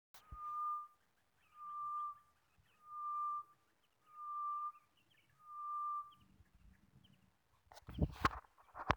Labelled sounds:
Grey-headed Bushshrike (Malaconotus blanchoti)
- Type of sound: song
- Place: kwakilusu, oloitoktok, Kenya
- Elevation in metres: 1400
- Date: 2018-08-03 09:44
- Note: a bird calling near a riparian forest